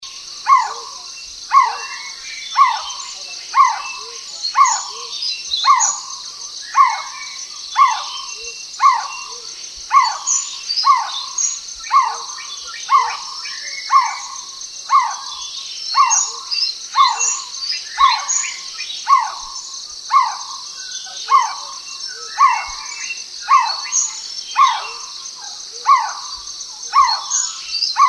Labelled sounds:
Glittering Kingfisher (Caridonax fulgidus)
- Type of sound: call, song
- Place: Kisol, Flores, Indonesia
- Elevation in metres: 160
- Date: 2015-06-24 08:00